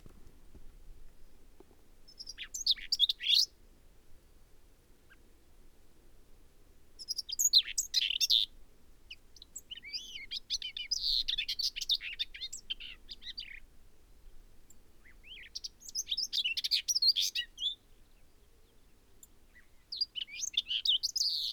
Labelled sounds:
Common Whitethroat (Curruca communis)
- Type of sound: song
- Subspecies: communis
- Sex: male
- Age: adult
- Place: Ryedale District (near West Lutton), North Yorkshire, England, United Kingdom
- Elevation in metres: 100
- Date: 2021-07-10 06:44